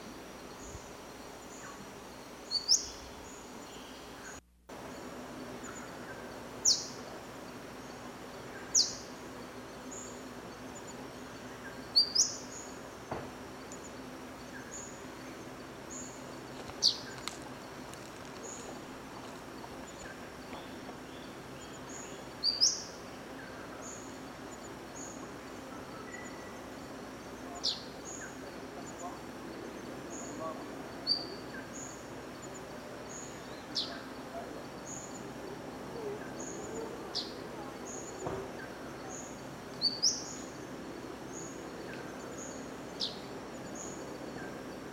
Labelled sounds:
Mistletoebird (Dicaeum hirundinaceum)
- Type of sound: call